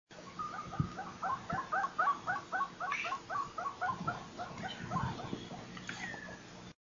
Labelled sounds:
Bearded Guan (Penelope barbata)
- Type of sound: song
- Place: Quebrada Shambo, Zona Reservada Laquipampa, Ferrenafe, Lambayeque, Peru
- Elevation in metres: 1400